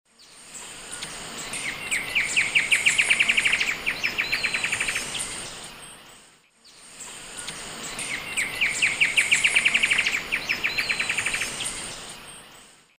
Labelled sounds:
Dugand's Antwren (Herpsilochmus dugandi)
- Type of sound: duet
- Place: Orellana: Right (s) bank Río Napo opposite 'La Selva Lodge' and 'Sacha Lodge', Ecuador
- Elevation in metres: 235